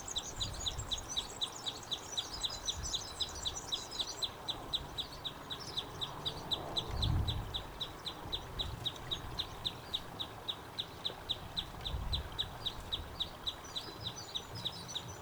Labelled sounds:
Wood Sandpiper (Tringa glareola)
- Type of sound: alarm call